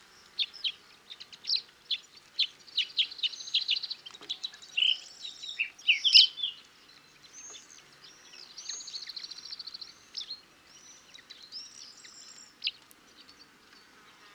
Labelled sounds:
Tawny Pipit (Anthus campestris)
- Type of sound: flight call, interaction calls, social calls
- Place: Arrondissement de Bastia (near Rogliano), Haute-Corse, Corsica, France
- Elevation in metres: 10
- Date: 2023-05-05 09:00